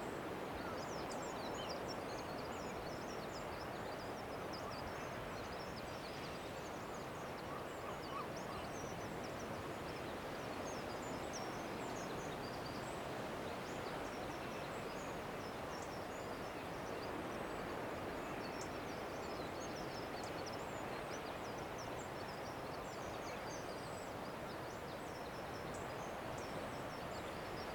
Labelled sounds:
Eurasian Wren (Troglodytes troglodytes)
- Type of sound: song